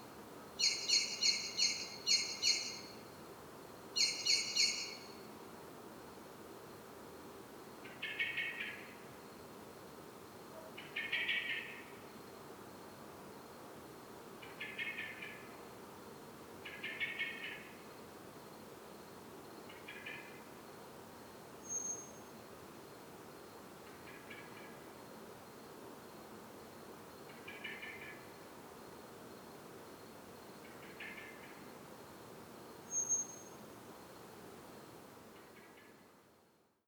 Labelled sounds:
Common Blackbird (Turdus merula)